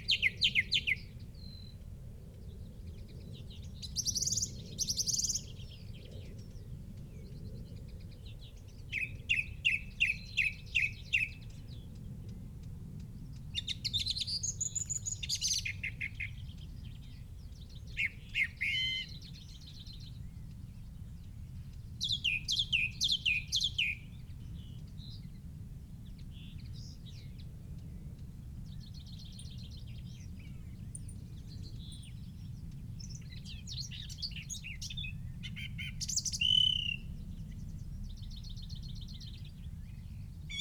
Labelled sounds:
Song Thrush (Turdus philomelos)
- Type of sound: song